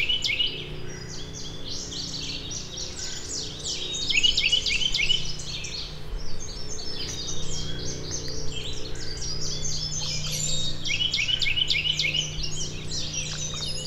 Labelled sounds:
Carolina Wren (Thryothorus ludovicianus)
- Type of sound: song